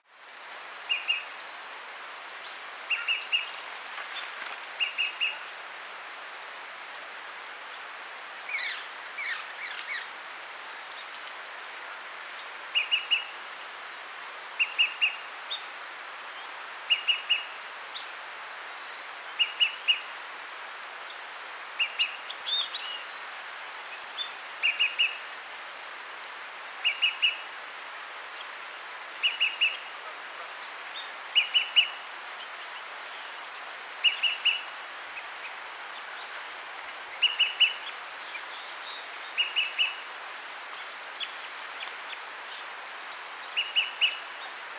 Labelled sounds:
Olive-sided Flycatcher (Contopus cooperi)
- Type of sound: call, song
- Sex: female, male
- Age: juvenile
- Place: Wild Basin, Rocky Mountain National Park, Colorado, United States
- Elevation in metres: 3000
- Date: 2016-07-29 10:02
- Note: This adult bird kept calling this three note pip pip pip call over and over again. Later on I also saw another adult and at least one juv. Sitting at the top of a pine tree. The pip pip pip calls were coming from an adult. At 0:08 was a juvenile call. The juvenile flew in from near the ground up to the calling adult. A second adult, presumably the other pair of the pair, sang 'three beers' at 0:22